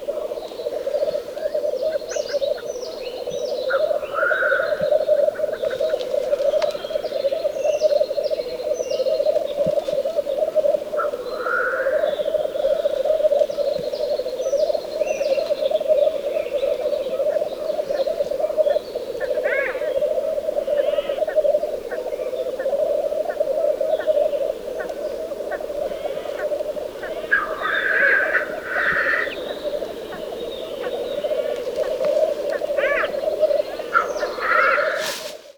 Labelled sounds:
Black Grouse (Lyrurus tetrix)
- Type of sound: song